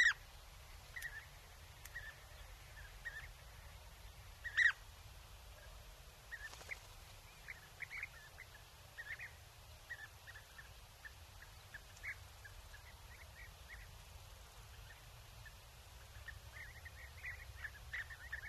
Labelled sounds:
European Bee-eater (Merops apiaster)